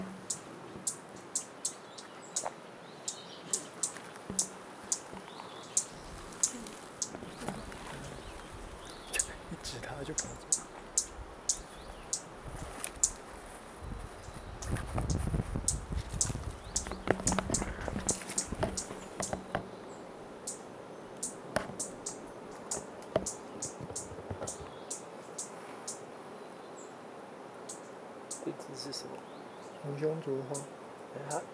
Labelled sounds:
Fire-breasted Flowerpecker (Dicaeum ignipectus)
- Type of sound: call
- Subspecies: formosum
- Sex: female
- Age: adult
- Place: Taiwan, Chiayi County, Taiwan Province
- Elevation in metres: 2900
- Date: 2019-06-21 11:18